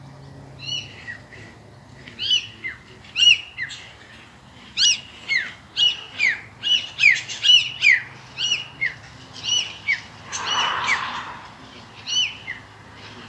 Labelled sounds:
Pacific Baza (Aviceda subcristata)
- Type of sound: call
- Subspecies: subcristata
- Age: adult
- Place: Aspley, Brisbane City, Queensland, Australia
- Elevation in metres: 30
- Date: 2020-06-03 10:34
- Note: calls from a pair circling high in the sky; recording was normalised and a noise reduction was used